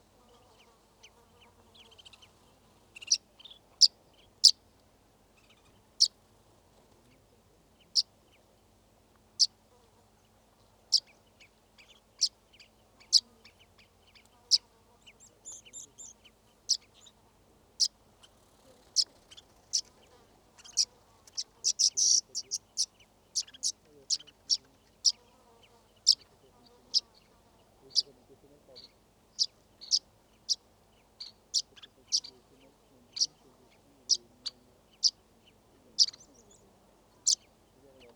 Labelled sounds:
Snow Bunting (Plectrophenax nivalis)